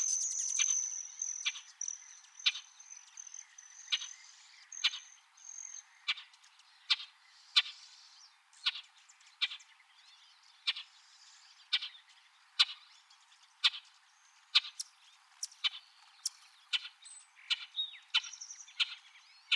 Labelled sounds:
Scott's Oriole (Icterus parisorum)
- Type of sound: call